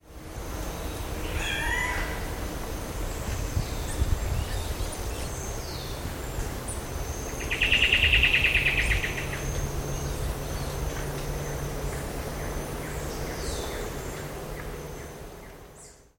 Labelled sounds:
Roraiman Antwren (Herpsilochmus roraimae)
- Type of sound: song
- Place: La Escalera, Bolívar, Venezuela
- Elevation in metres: 1400
- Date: 2010-04-25 00:00